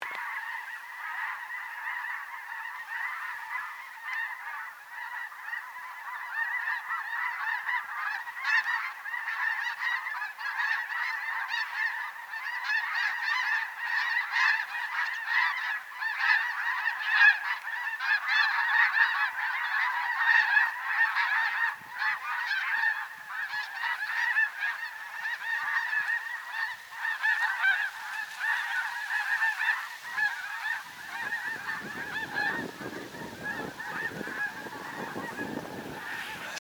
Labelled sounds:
Snow Goose (Anser caerulescens)
- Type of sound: call, flight call
- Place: Tama (near Burlington), Des Moines, Iowa, United States
- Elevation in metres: 220
- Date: 2020-02-06 16:00
- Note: About 100m away overhead